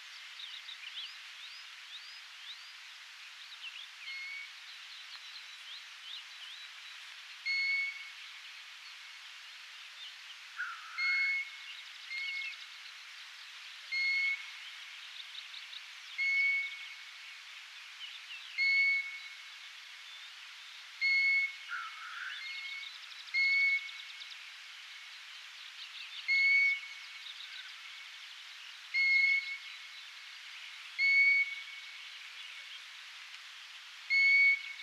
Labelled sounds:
European Golden Plover (Pluvialis apricaria)
- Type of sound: alarm call